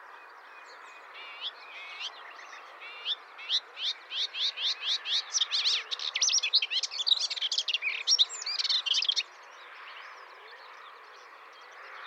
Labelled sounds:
Melodious Warbler (Hippolais polyglotta)
- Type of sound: song
- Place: Arrondissement des Sables-d'Olonne (near Notre-Dame-de-Monts), Vendée, Pays de la Loire, Journal Blanc, France
- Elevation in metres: 0
- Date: 2021-05-07 07:50